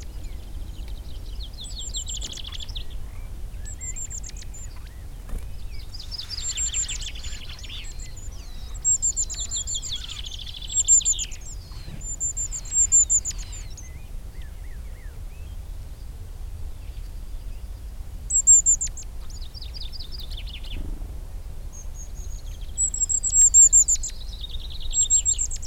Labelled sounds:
Long-tailed Tit (Aegithalos caudatus)